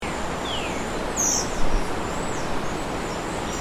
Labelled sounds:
Greenish Elaenia (Myiopagis viridicata)
- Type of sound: call, song
- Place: Santa Fé de Antioquia, Antioquia, Colombia
- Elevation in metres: 700
- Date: 2017-06-23 06:30